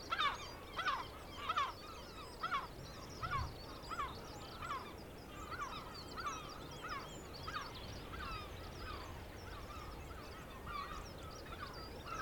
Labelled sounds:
European Herring Gull (Larus argentatus)